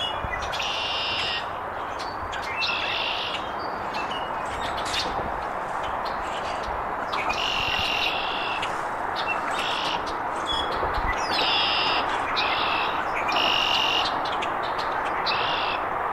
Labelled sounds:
Red-winged Blackbird (Agelaius phoeniceus)